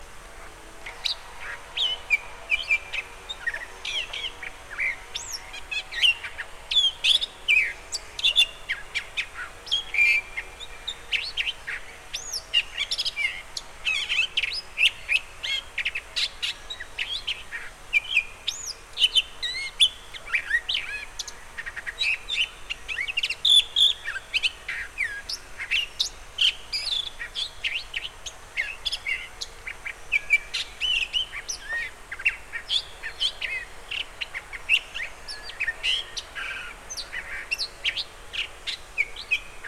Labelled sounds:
Long-billed Thrasher (Toxostoma longirostre)
- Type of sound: song
- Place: Cola de Caballo area, Nuevo Leon, Mexico
- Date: 2000-05-29 10:00
- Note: ID certainty 100%. (Archiv. tape 101 side A track 37 seq. A)